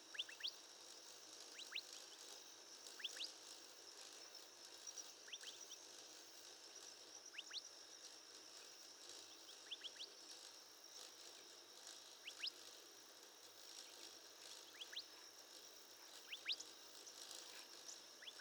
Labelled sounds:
Curve-billed Thrasher (Toxostoma curvirostre)
- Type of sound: call